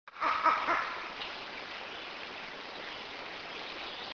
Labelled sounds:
Boat-billed Heron (Cochlearius cochlearius)
- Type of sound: call?/alarm call?
- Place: Serra do Pardo National Park, near Pontal river., Brazil
- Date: 2009-05-14 15:25